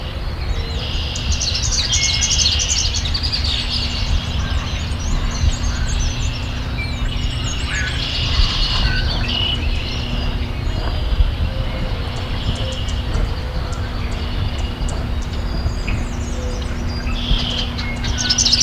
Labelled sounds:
Palm Warbler (Setophaga palmarum)
- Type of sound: call
- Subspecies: palmarum
- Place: Ohio, Crane Creek SP, United States
- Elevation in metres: 175
- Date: 2007-05-02